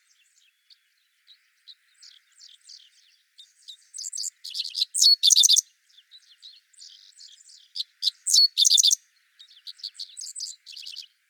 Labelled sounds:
Dickcissel (Spiza americana)
- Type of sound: song